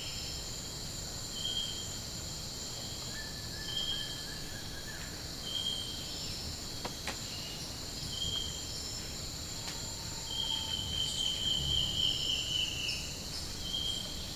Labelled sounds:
Straight-billed Hermit (Phaethornis bourcieri)